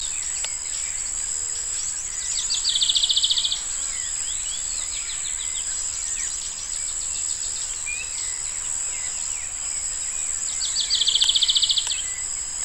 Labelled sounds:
Lesson's Seedeater (Sporophila bouvronides)
- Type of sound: song
- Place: Boca de Macareo, Delta Amac, Venezuela
- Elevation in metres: 20
- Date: 2003-08-04 08:30
- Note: ID certainty 80%. (Archiv. tape 175 side B track 46 seq. A)